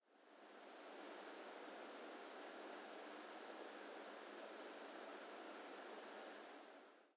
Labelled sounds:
Song Thrush (Turdus philomelos)
- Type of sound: flight call, nocturnal flight call
- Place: Tychy Hetmańska (near Tychy), Tychy, śląskie, Poland
- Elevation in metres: 260
- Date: 2020-09-25 03:17
- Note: Nocturnal recording in the city, high pass filter 300 Hz, 48 dB, ZOOM H1n